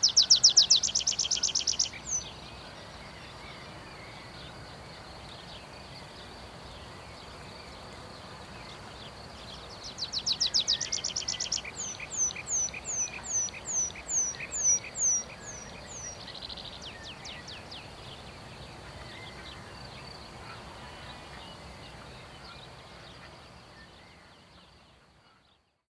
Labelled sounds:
Tree Pipit (Anthus trivialis)
- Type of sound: song